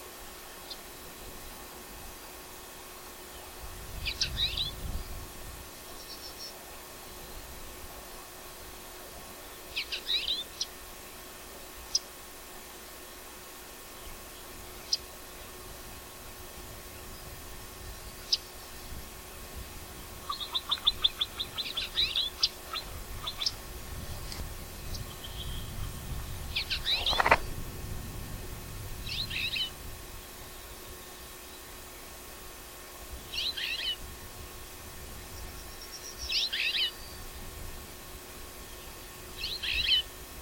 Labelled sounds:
Twite (Linaria flavirostris)